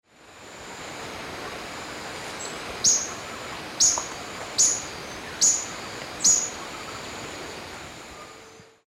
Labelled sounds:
Spotted Tody-Flycatcher (Todirostrum maculatum)
- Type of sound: call
- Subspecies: signatum
- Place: Orellana: river island at Añangu, Ecuador
- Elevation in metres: 220
- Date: 1996-01-30 10:22